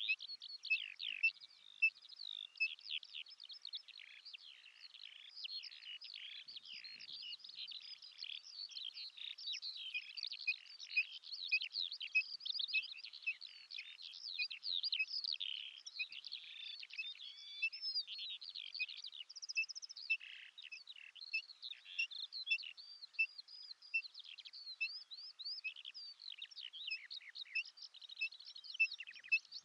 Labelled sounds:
Eurasian Dotterel (Charadrius morinellus)